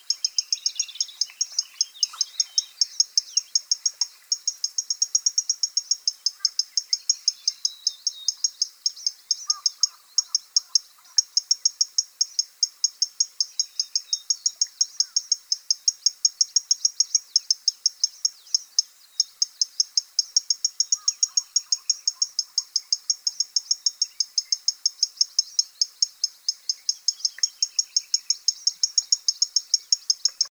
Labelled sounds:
Pallas's Grasshopper Warbler (Helopsaltes certhiola)